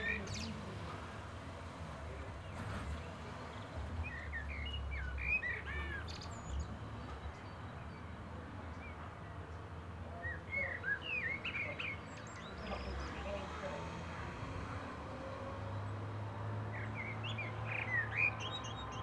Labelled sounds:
Common Blackbird (Turdus merula)
- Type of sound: song